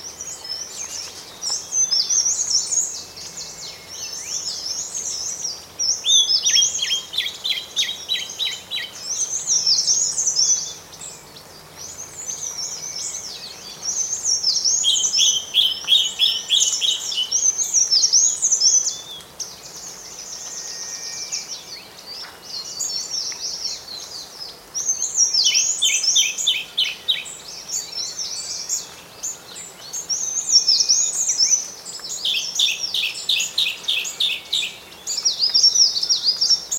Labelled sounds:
Zappey's Flycatcher (Cyanoptila cumatilis)
- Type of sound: song